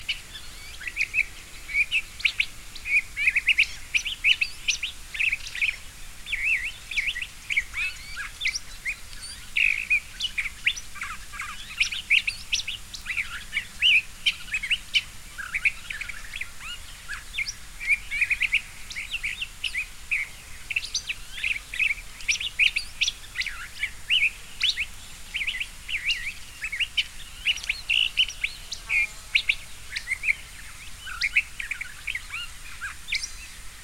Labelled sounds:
Northern Mockingbird (Mimus polyglottos)
- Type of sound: song
- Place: La Noria Road, Sinaloa, Mexico
- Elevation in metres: 0
- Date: 2002-04-05 08:30
- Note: ID certainty 70%. (Archiv. tape 146 side B track 47 seq. A)